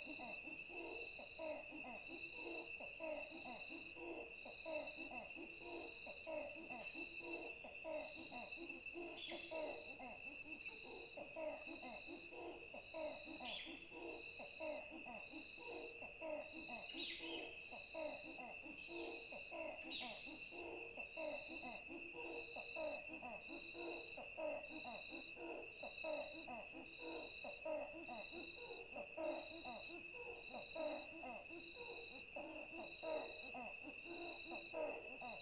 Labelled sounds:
Nkulengu Rail (Himantornis haematopus)
- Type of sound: song